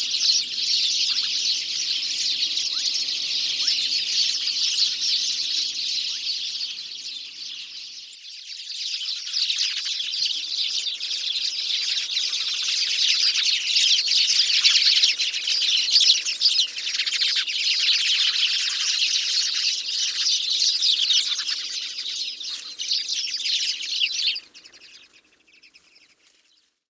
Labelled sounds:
Spanish Sparrow (Passer hispaniolensis)